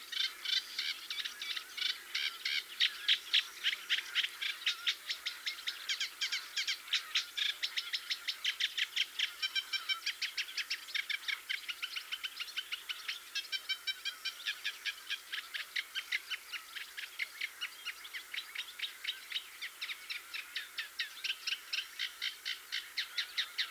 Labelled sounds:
Eurasian Reed Warbler (Acrocephalus scirpaceus)
- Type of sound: song